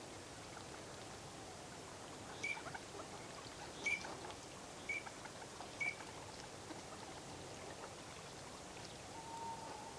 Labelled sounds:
Eurasian Teal (Anas crecca)
- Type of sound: call
- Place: Plougastel-Daoulas, Finistère, Bretagne, France
- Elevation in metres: 10
- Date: 2021-01-07 03:05